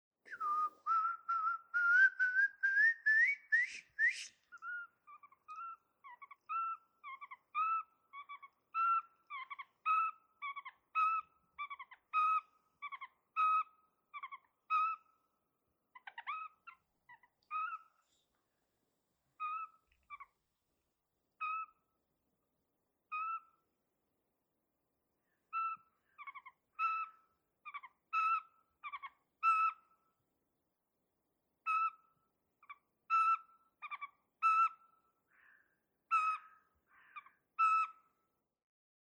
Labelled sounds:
Eurasian Pygmy Owl (Glaucidium passerinum)
- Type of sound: song
- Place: Brumunddal, Langodden, Furnesfjorden, Norway
- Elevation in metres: 120
- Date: 2018-10-20 13:47